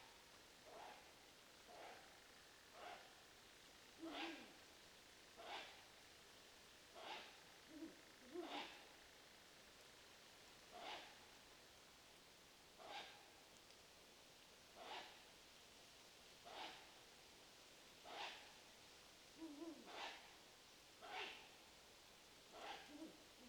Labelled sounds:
Ural Owl (Strix uralensis)